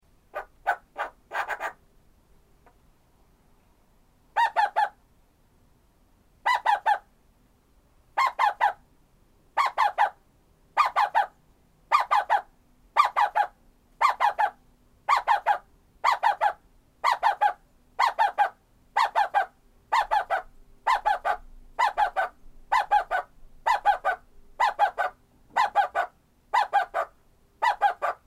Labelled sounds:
Oriental Cuckoo (Cuculus optatus)
- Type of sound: song
- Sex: female, male
- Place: Tashtypskiy Rayon, Respúblika Khakásiya, Russian Federation
- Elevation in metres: 850
- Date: 2020-02-06 12:30